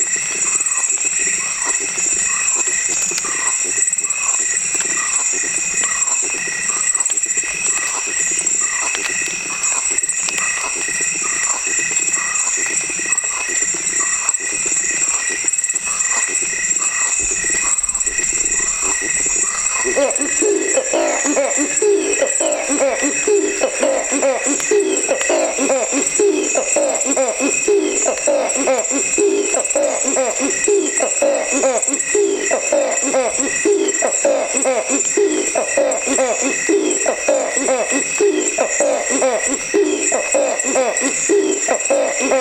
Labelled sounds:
Nkulengu Rail (Himantornis haematopus)
- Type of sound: call
- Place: Ankasa NR, Ghana
- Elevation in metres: 100
- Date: 2018-02-10 05:00
- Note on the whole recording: The original recording without lowpass filter and a longer version. In the beginning they call very softly and only after a while they go crescendo and get very loud